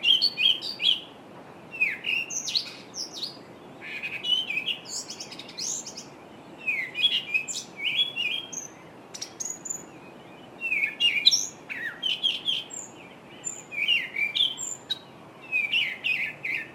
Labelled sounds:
Cape Robin-Chat (Cossypha caffra)